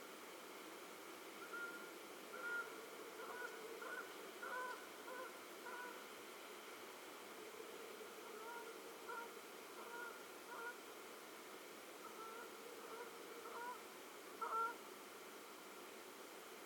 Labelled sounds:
Canada Goose (Branta canadensis)
- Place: Coulaines, Sarthe, Pays de la Loire, France
- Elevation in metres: 50
- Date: 2021-03-20 23:30